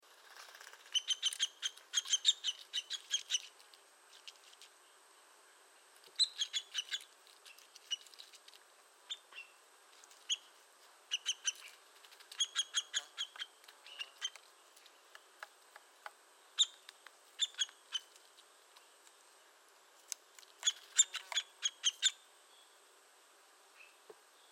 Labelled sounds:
Arizona Woodpecker (Leuconotopicus arizonae)
- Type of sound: call
- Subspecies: fraterculus
- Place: Mesa El Campanero, Yécora, Sonora, Mexico
- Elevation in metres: 2100
- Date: 2019-07-29 10:51
- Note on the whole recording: quiet interaction calls between two of three birds (family group) traveling with a mxied flock ('big-bird' flock); also a few regular pik calls toward the end